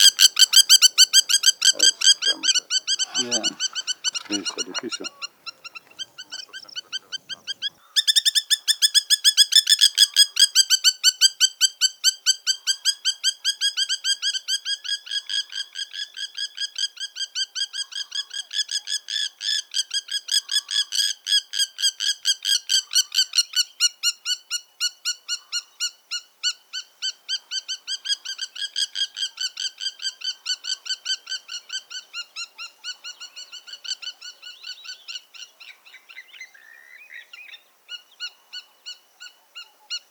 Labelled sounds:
Spur-winged Lapwing (Vanellus spinosus)
- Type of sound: call